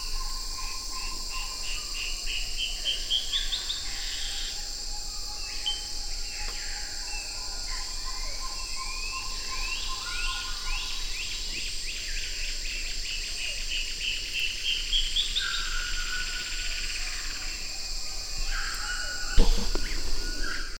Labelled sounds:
Saturnine Antshrike (Thamnomanes saturninus)